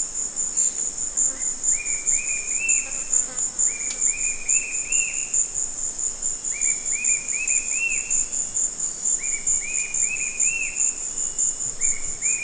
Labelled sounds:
Bright-rumped Attila (Attila spadiceus)
- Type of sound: song